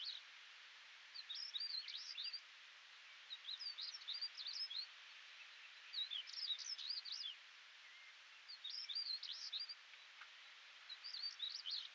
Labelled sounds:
European Stonechat (Saxicola rubicola)
- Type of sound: song